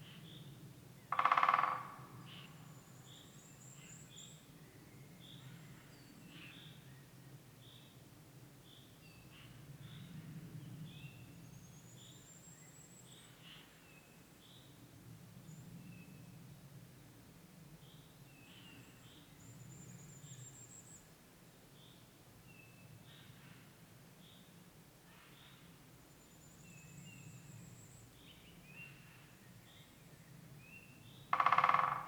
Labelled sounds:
Great Spotted Woodpecker (Dendrocopos major)
- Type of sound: drumming